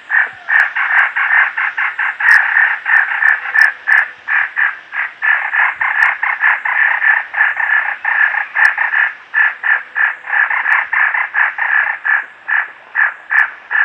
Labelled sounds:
Great Antshrike (Taraba major)
- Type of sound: alarm call